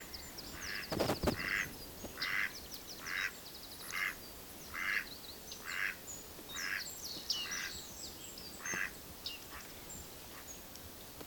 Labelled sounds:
Mallard (Anas platyrhynchos)
- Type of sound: call, flight call
- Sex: male
- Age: adult
- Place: Fjerritslev, Jammerbugt Municipality, North Denmark Region, Denmark
- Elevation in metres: 0
- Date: 2021-04-20 09:09
- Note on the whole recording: A pair resting on the water in an opening in the reeds before taking off